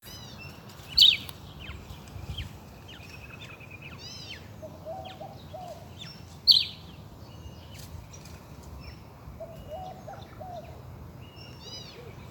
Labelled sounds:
White-gaped Honeyeater (Stomiopera unicolor)
- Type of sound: call
- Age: adult
- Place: Charles Darwin University, Darwin Municipality, Northern Territory, Australia
- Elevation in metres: 10
- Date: 2021-06-12 08:40
- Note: two short, high-pitched notes made by adult feeding an immature in flowers of palm tree; same call as XC672601 which was also recorded while the bird was feeding on flowers of a palm tree